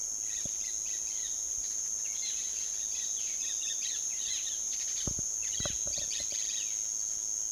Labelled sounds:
Orange-chinned Parakeet (Brotogeris jugularis)
- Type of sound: call
- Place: TCU Research Station, Costa Rica
- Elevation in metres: 750
- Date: 2011-05-21 06:45
- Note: flight calls, small group (5-8)